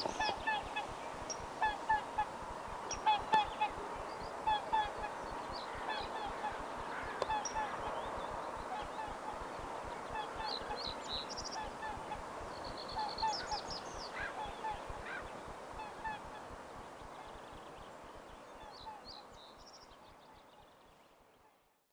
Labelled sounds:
Whooper Swan (Cygnus cygnus)
- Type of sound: flight call